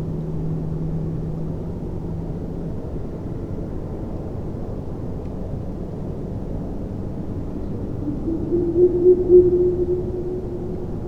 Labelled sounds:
Ural Owl (Strix uralensis)